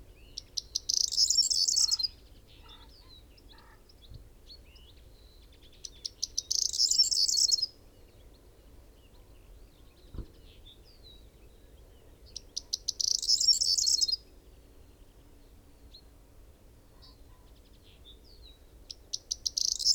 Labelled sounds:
Corn Bunting (Emberiza calandra)
- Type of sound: song